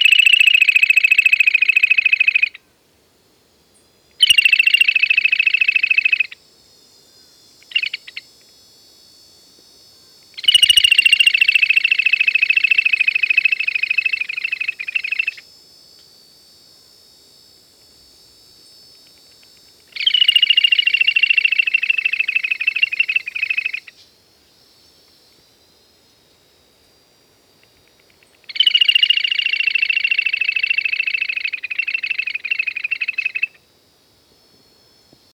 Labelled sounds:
Russet-crowned Crake (Rufirallus viridis)
- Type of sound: song